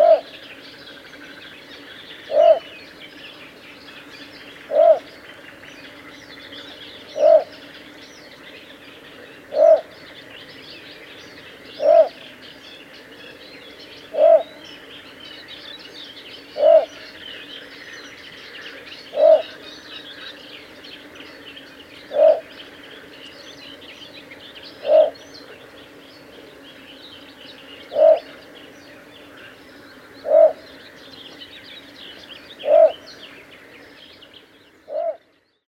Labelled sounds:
Little Bittern (Ixobrychus minutus)
- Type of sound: song